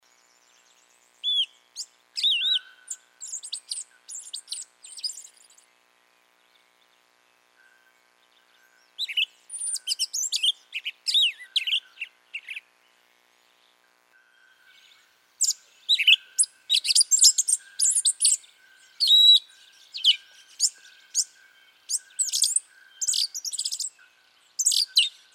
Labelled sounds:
Yellow-legged Thrush (Turdus flavipes)
- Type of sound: song
- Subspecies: flavipes
- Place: Itanhaem. Chacaras Bopiranga, Brazil
- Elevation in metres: 10
- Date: 2001-10-03 06:03
- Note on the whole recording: Humid forest on white sand. Male at top of 15m high emergent